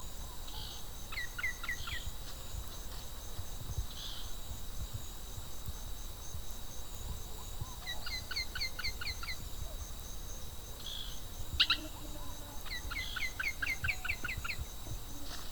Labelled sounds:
Dusky Antbird (Cercomacroides tyrannina)
- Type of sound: subsong
- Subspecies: tyrannina
- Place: Cucuy road north of Sao Gabriel da Cachoeira, Amazonas, Brazil
- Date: 2006-07-20 16:00
- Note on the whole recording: ID certainty 100%. (Archiv. tape 392 side B track 29 seq. C)